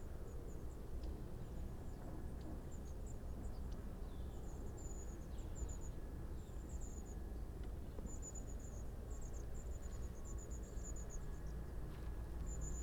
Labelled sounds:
Long-tailed Tit (Aegithalos caudatus)